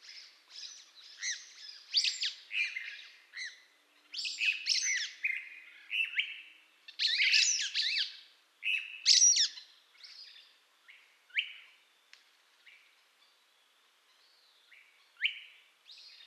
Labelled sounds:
Sulphur-bellied Flycatcher (Myiodynastes luteiventris)